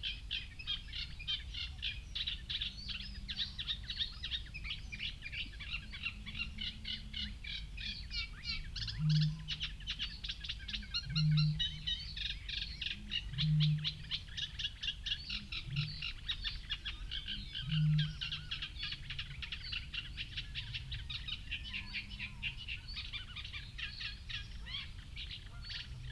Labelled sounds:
Eurasian Bittern (Botaurus stellaris)
- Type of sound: song